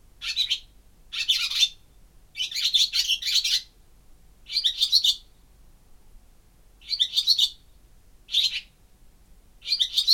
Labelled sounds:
Barn Swallow (Hirundo rustica)
- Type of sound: call